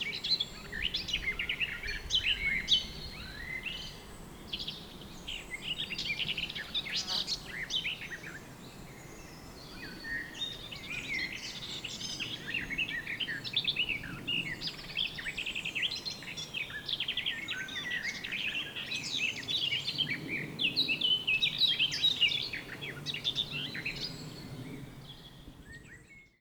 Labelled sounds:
Garden Warbler (Sylvia borin)
- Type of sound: song